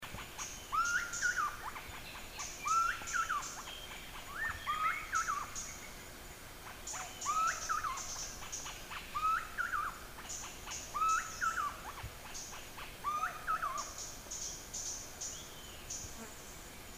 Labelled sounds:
White-rumped Falcon (Polihierax insignis)
- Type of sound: calls (song?)
- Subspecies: harmandi
- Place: Sorng Rokavorn Community Forest, Oddar Meanchey Province, Cambodia
- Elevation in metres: 60
- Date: 2010-11-24 09:55